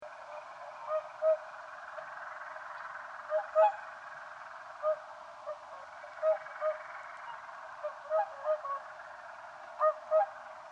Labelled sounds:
Whooper Swan (Cygnus cygnus)
- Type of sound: call
- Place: Fochteloerveen, Friesland, Netherlands
- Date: 2008-02-08 14:20
- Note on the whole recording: Group of about 60 birds